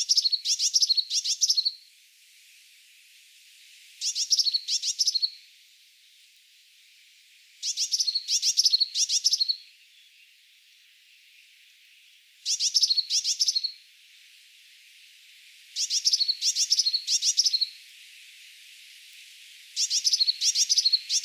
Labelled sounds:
Azure Tit (Cyanistes cyanus)